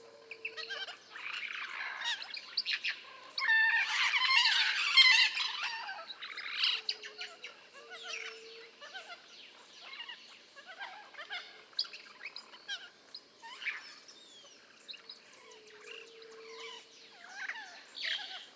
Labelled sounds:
White-fronted Amazon (Amazona albifrons)
- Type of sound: call